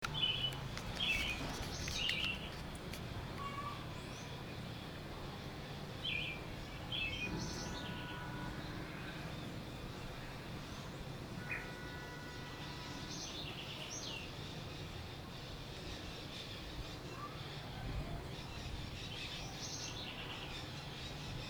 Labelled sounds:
Black-billed Thrush (Turdus ignobilis)
- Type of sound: song
- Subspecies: debilis
- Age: adult
- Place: Leticia, Leticia, Amazonas, Colombia
- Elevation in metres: 80
- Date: 2018-09-29 02:00
- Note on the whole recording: El ave se encontraba perchada en el tercio medio de un arbusto de Aguacate, ubicado en el patio trasero de mi residencia; es decir la grabación fue realizada en la zona urbana, justo antes de llover